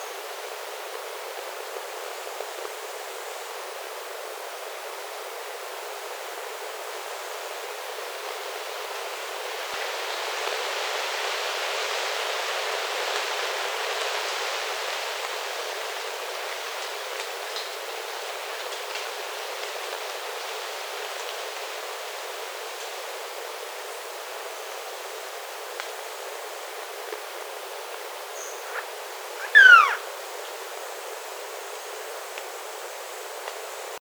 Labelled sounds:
Black-headed Berryeater (Carpornis melanocephala)
- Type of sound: call